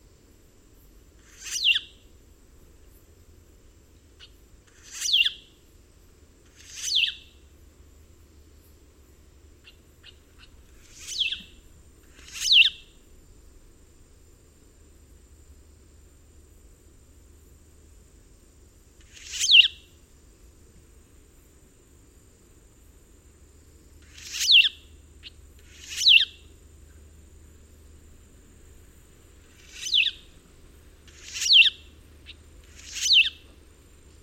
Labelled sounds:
Island Monarch (Monarcha cinerascens)
- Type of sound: call
- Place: Beo, Kabupaten Kepulauan Talaud, Sulawesi Utara, Indonesia
- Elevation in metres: 30
- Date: 2017-07-23 09:30